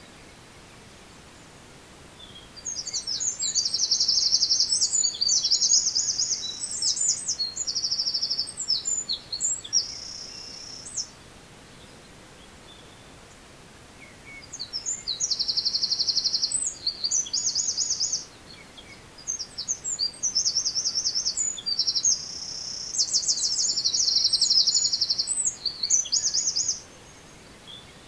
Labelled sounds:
Eurasian Wren (Troglodytes troglodytes)
- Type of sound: song
- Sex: male
- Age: adult
- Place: Arrondissement de Cherbourg (near Sainte-Marie-du-Mont), Manche, Normandie, France
- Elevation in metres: 30
- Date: 2024-03-21 07:00